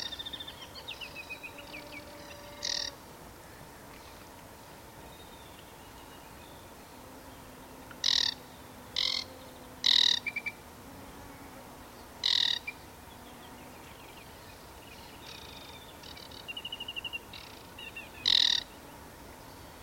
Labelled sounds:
Aquatic Warbler (Acrocephalus paludicola)
- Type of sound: song